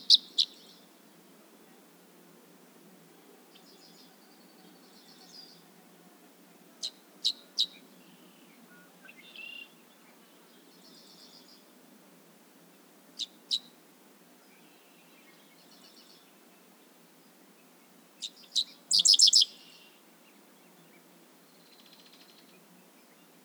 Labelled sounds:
Dickcissel (Spiza americana)
- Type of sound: song